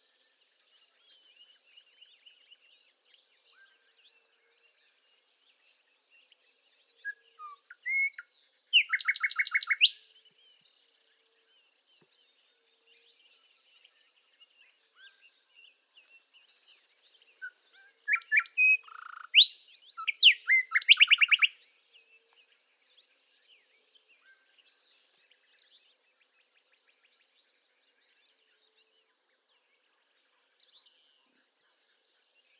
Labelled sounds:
Sinaloa Wren (Thryophilus sinaloa)
- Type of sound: song